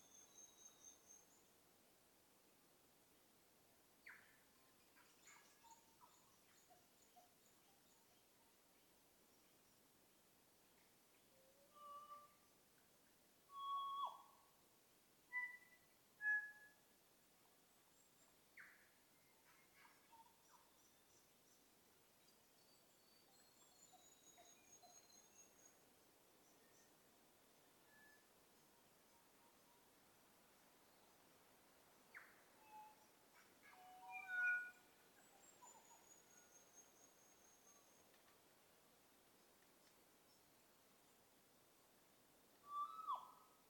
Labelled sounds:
North Island Kokako (Callaeas wilsoni)
- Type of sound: song